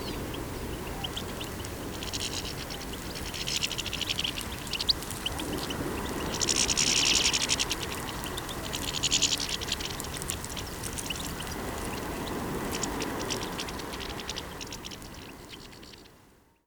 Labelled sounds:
European Goldfinch (Carduelis carduelis)
- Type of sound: call